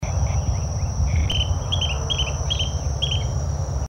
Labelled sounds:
Hangnest Tody-Tyrant (Hemitriccus nidipendulus)
- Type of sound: song
- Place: Rio Diana, Santos, São Paulo, Brazil
- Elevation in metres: 0
- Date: 2007-10-09 08:35